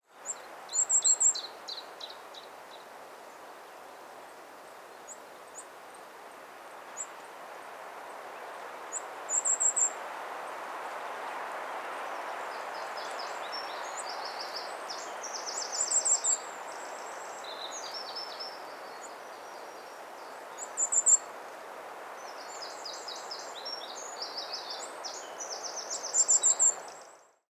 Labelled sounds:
Goldcrest (Regulus regulus)
- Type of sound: call
- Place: Tovidarreh, Mazandaran Province, Iran
- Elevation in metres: 1400
- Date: 2022-04-19 12:00